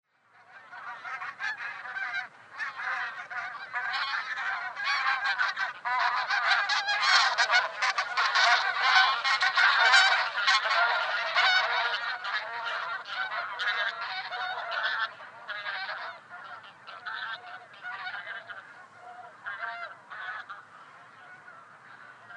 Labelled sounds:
Taiga Bean Goose (Anser fabalis)
- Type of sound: call
- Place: Hjälstaviken, Uppland, Sweden
- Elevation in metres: 50
- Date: 2012-09-11 09:20
- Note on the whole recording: Several fragments of groups flying by; different birds each time